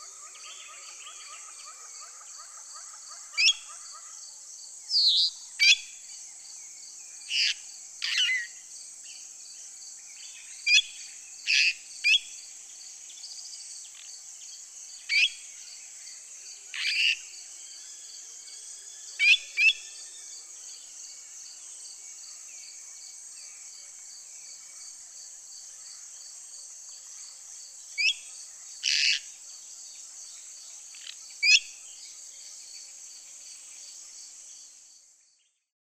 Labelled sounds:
Brown-necked Parrot (Poicephalus fuscicollis)
- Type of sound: call